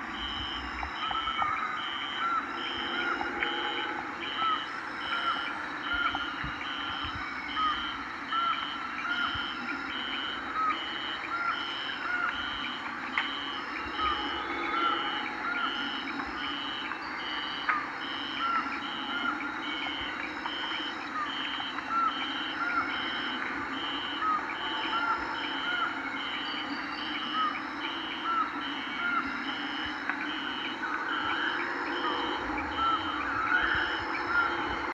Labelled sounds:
Lined Forest Falcon (Micrastur gilvicollis)
- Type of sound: song